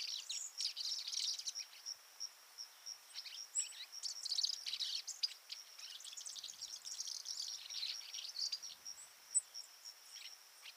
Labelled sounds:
Brewer's Sparrow (Spizella breweri)
- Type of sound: song